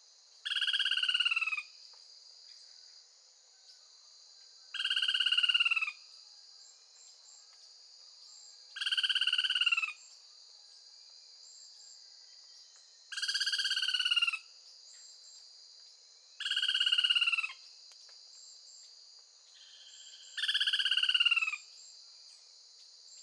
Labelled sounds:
Chestnut-crowned Foliage-gleaner (Automolus rufipileatus)
- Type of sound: call